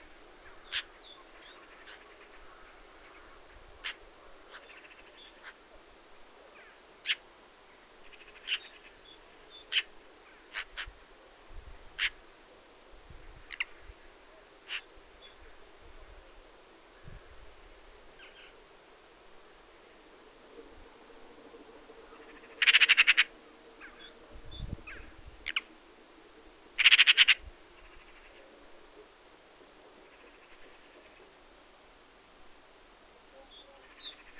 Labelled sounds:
Eurasian Magpie (Pica pica)
- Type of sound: alarm call